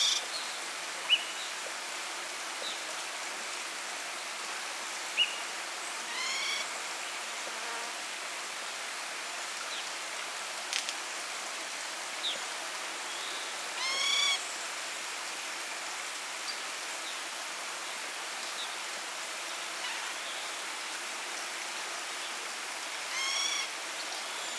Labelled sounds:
Orange-billed Nightingale-Thrush (Catharus aurantiirostris)
- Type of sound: call